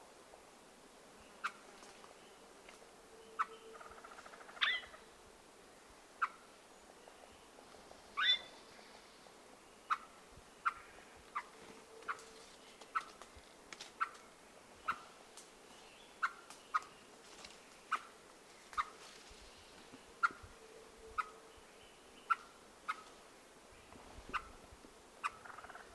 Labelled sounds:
Blue Mockingbird (Melanotis caerulescens)
- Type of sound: call